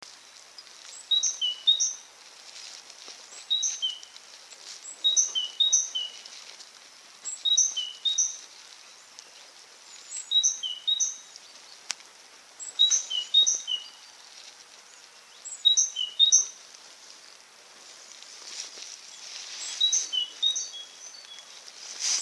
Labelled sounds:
Great Tit (Parus major)
- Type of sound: call, song
- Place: Ruotila, Kouvola, Kymenlaakso, Finland
- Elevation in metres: 40
- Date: 2014-02-18 11:15